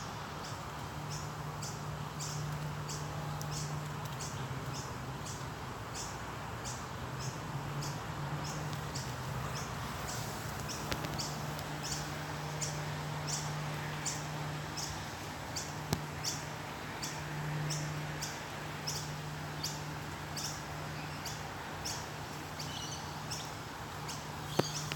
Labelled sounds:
Noisy Miner (Manorina melanocephala)
- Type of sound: begging call